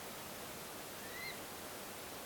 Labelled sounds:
Little Grebe (Tachybaptus ruficollis)
- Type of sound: nocturnal flight call
- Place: Vescovato, Haute-Corse, Corse, France
- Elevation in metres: 50
- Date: 2020-04-05 23:30